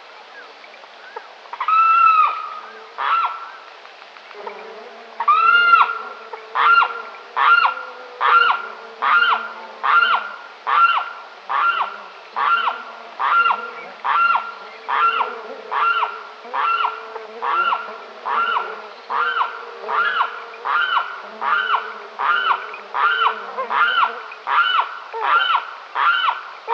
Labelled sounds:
Limpkin (Aramus guarauna)
- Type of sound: song